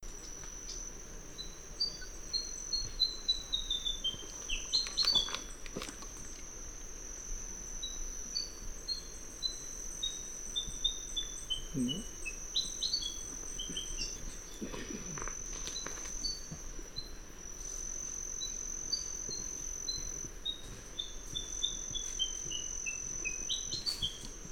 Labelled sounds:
Olive Sunbird (Cyanomitra olivacea)
- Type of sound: song
- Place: Bwindi Impenetrable National Park, Kanungu, Western Region, Uganda
- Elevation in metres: 1800
- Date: 2020-03-07 12:00